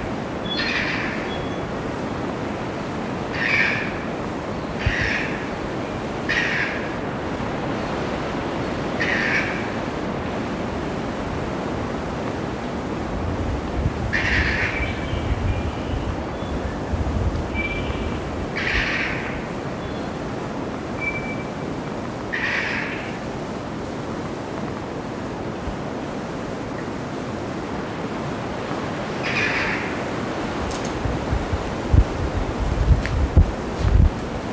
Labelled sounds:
New Zealand Kaka (Nestor meridionalis)
- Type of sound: call